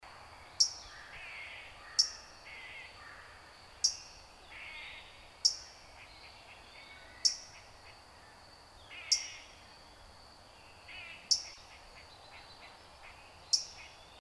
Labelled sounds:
Louisiana Waterthrush (Parkesia motacilla)
- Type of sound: alarm call
- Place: Lower Frederick Township (near Schwenksville), Montgomery County, Pennsylvania, United States
- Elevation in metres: 130
- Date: 2019-06-01 08:30